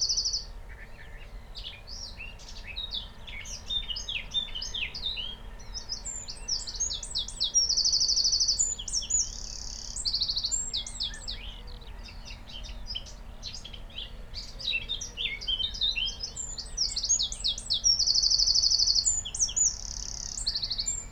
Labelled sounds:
Eurasian Blackcap (Sylvia atricapilla)
- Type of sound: song